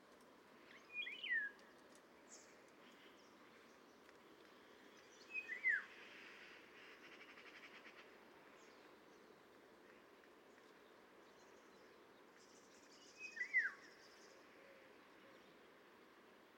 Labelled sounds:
Eurasian Golden Oriole (Oriolus oriolus)
- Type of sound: song
- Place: Bernalda, Provincia di Matera, Basilicata, Italy
- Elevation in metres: 10
- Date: 2016-07-25 07:00
- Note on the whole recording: Habitat: hedgerows with Pines and Eucalypts